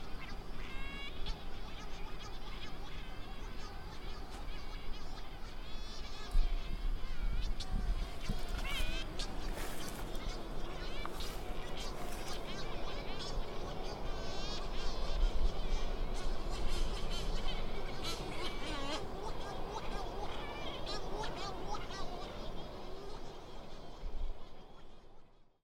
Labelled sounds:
Cory's Shearwater (Calonectris borealis)
- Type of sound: flight call